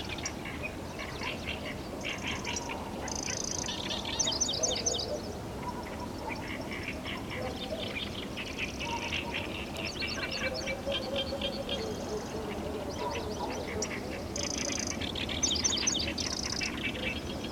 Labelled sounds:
Pallas's Grasshopper Warbler (Helopsaltes certhiola)
- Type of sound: song